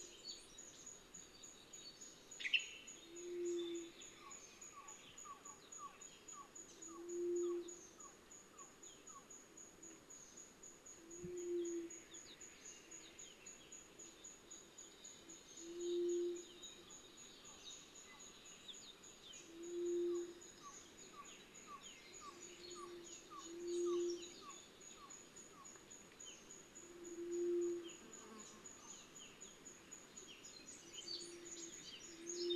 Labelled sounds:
White-faced Quail-Dove (Zentrygon albifacies)
- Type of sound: song